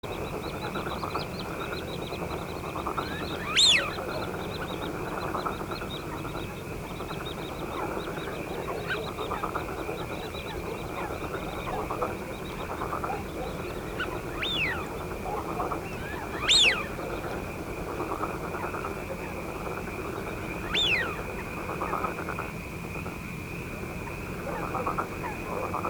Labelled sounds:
Eurasian Wigeon (Mareca penelope)
- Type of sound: call
- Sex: female, male
- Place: Sibirtsevo, Chernigovskiy rayon, Primorskiy kray, Russian Federation
- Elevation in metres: 70
- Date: 2015-05-04 21:30